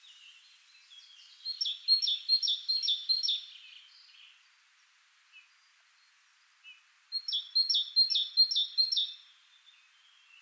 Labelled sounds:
Great Tit (Parus major)
- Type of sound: song
- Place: Noteć Forest, Greater Poland Voivodeship, Poland
- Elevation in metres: 70
- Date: 2022-06-19 10:30
- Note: pine forest with bushes, near the river